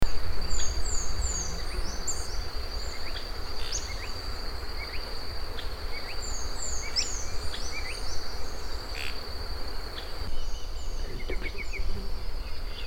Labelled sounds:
Green-backed Becard (Pachyramphus viridis)
- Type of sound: song
- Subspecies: viridis
- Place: Forestal Belga (Cruce Caballero), San Pedro, Misiones, Argentina
- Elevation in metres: 420
- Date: 2019-10-11 10:00